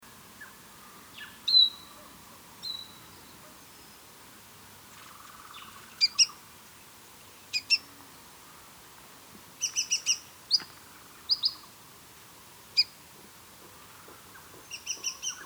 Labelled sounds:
Black-headed Honeyeater (Melithreptus affinis)
- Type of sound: call
- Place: Sheffield, Kentish Council, Tasmania, Australia
- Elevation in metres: 340
- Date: 2020-06-24 09:30